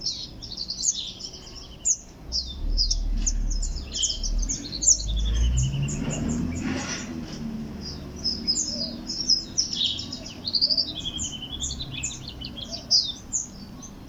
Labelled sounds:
Senegal Eremomela (Eremomela pusilla)
- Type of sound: call, song
- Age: adult
- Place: Gwarinpa Estate, Abuja, Federal Capital Territory, Nigeria
- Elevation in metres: 460
- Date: 2020-12-22 12:00